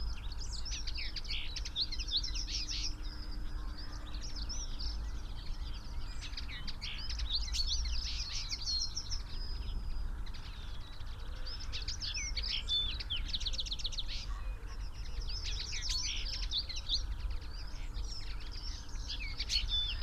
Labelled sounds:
Common Chaffinch (Fringilla coelebs)
- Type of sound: song